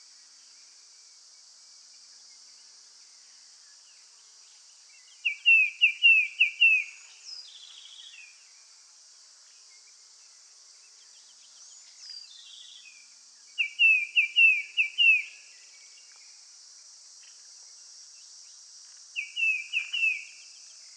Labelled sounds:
Black-crested Titmouse (Baeolophus atricristatus)